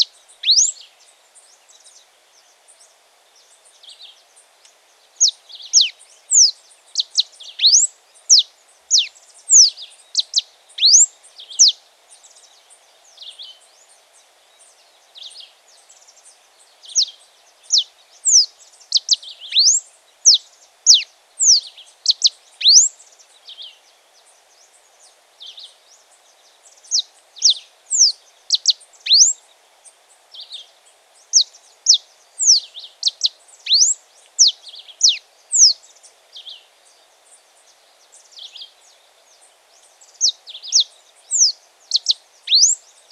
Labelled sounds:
Ringed Warbling Finch (Microspingus torquatus)